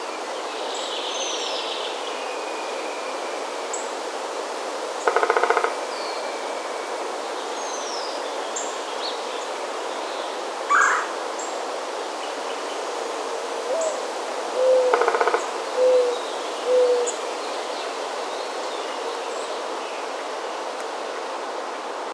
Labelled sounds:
Red-bellied Woodpecker (Melanerpes carolinus)
- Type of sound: song